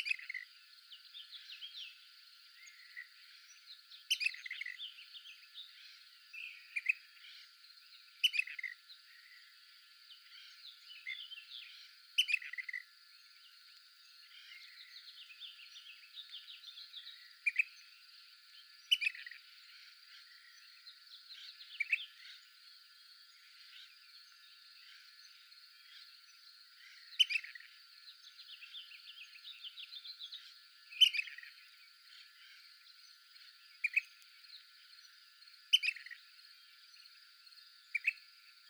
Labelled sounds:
Ash-throated Flycatcher (Myiarchus cinerascens)
- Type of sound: dawn song